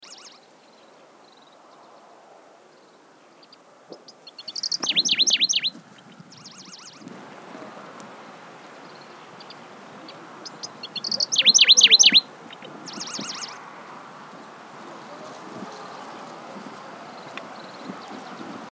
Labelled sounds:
Middendorff's Grasshopper Warbler (Helopsaltes ochotensis)
- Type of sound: song
- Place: Lake Furen (site 1) Hokkaido, Japan
- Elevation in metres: 10
- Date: 2013-06-22 17:16
- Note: In reeds and other marshy vegetation at the edge of the lake